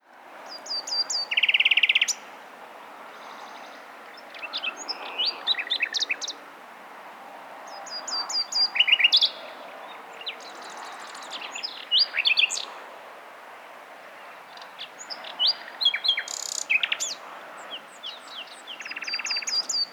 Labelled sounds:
Common Nightingale (Luscinia megarhynchos)
- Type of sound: song
- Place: Fournes, Gard, Occitanie, France
- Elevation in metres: 170
- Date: 2017-06-04 10:30